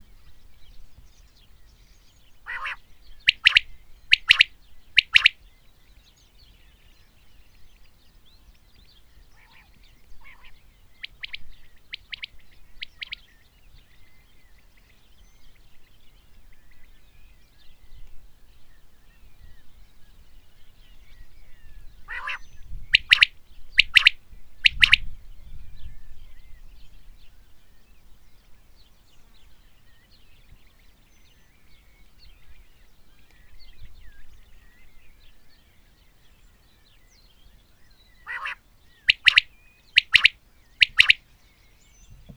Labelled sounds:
Common Quail (Coturnix coturnix)
- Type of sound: song
- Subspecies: conturbans
- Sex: male
- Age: adult
- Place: Porto das Cinco Ribeiras, Angra do Heroísmo, Azores, Portugal
- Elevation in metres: 20
- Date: 2023-07-09 19:04